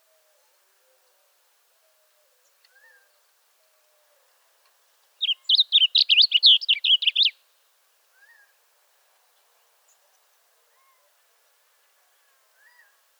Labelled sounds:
Blue Grosbeak (Passerina caerulea)
- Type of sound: song